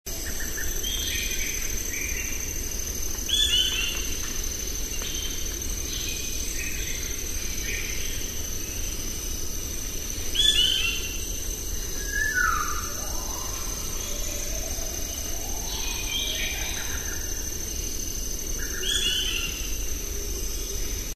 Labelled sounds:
Crimson-winged Woodpecker (Picus puniceus)
- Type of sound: call
- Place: Cabang Panti, Gunung Palung National Park, West Kalimantan, Borneo, Indonesia
- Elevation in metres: 60
- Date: 2000-10-05